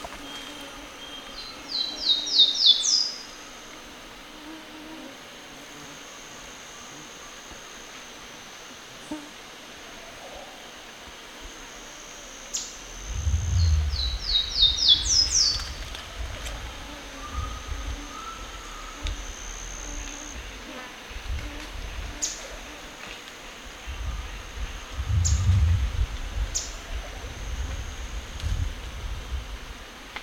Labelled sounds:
Golden-crowned Warbler (Basileuterus culicivorus)
- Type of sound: call, song
- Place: San Ignacio (near Tres Personas), José Miguel de Velasco, Departamento de Santa Cruz, Bolivia
- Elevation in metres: 260
- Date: 2020-11-13 16:12